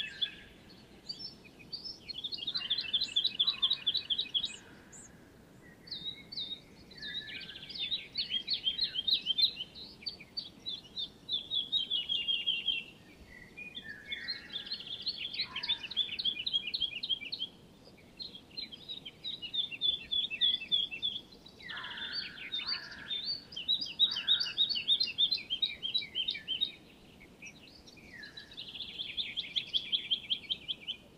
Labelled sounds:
Woodlark (Lullula arborea)
- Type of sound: song